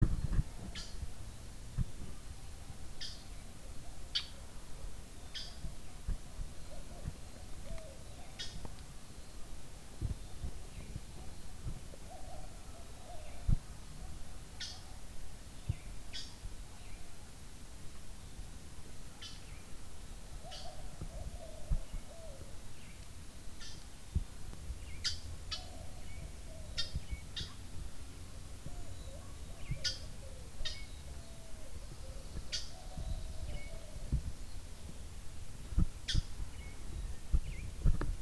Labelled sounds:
Puerto Rican Oriole (Icterus portoricensis)
- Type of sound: call
- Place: Bosque Estatal Guanica, Puerto Rico
- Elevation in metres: 100
- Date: 2012-03-29 18:00
- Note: Adult bird communicating with juvenile on opposite sides of road